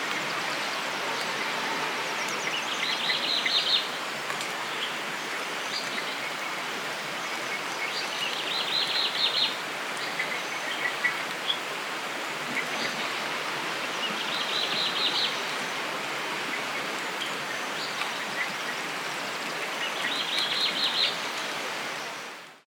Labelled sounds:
Two-banded Warbler (Myiothlypis bivittata)
- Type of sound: song